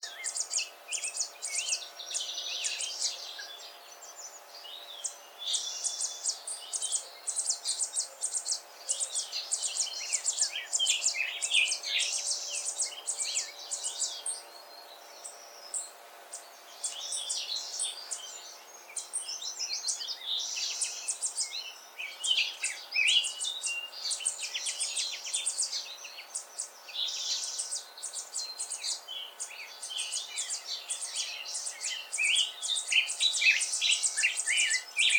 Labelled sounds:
American Yellow Warbler (Setophaga aestiva)
- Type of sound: begging call
- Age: juvenile
- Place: Cache Creek Settling Basin, Yolo County, CA, United States
- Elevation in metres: 10
- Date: 2020-06-14 08:00
- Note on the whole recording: fledgling begging for food; first documented successful nesting in Yolo County in modern era; photos on eBird